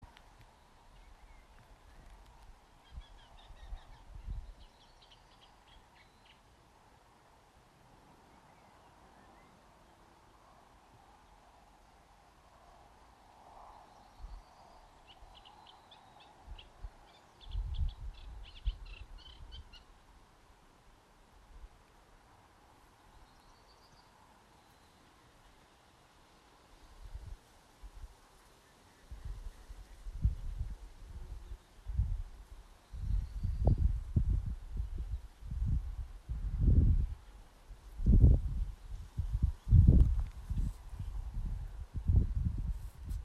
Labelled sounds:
Eurasian Reed Warbler (Acrocephalus scirpaceus)
- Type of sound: song
- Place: Strängnäs Municipality, Södermanlands län, Sweden
- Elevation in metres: 10
- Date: 2019-07-16 6:41